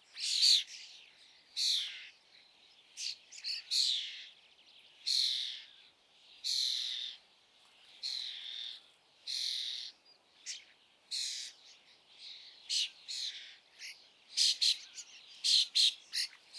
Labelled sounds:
Common Starling (Sturnus vulgaris)
- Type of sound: call